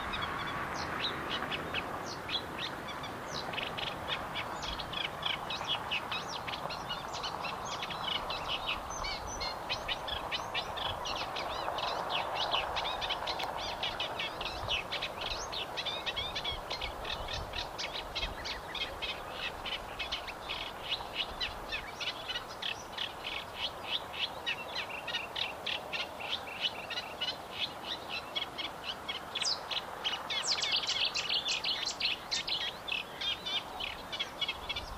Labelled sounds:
African Reed Warbler (Acrocephalus baeticatus)
- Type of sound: song